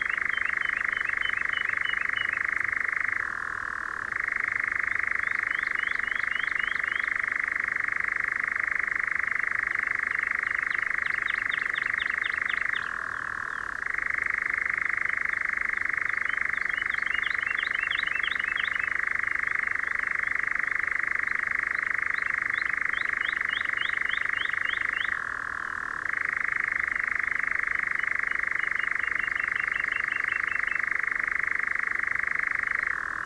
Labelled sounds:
European Nightjar (Caprimulgus europaeus)
- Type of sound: song